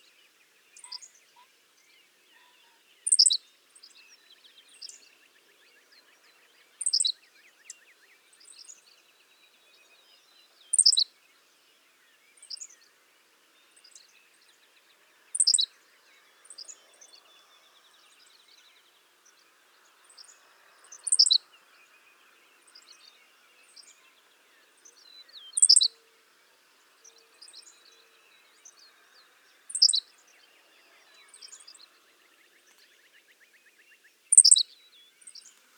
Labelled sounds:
Henslow's Sparrow (Centronyx henslowii)
- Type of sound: song